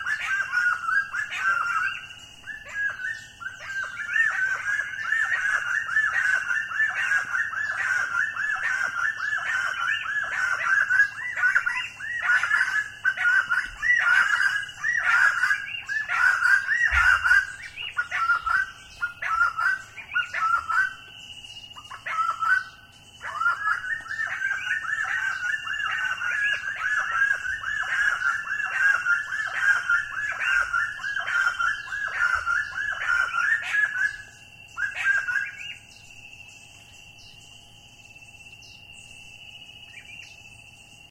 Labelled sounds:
Black-fronted Wood Quail (Odontophorus atrifrons)
- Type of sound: song